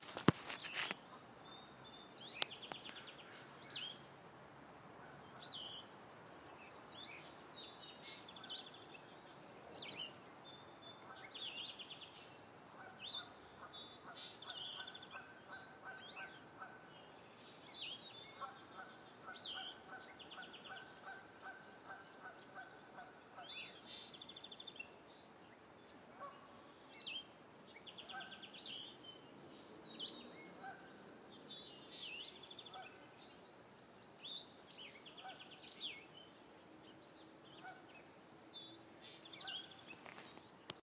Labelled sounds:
Cassin's Vireo (Vireo cassinii)
- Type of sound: song
- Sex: male
- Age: adult
- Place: Garden City Community Park and Arboretum (near Richmond), Greater Vancouver, British Columbia, Canada
- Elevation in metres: 0
- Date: 2020-05-07 08:30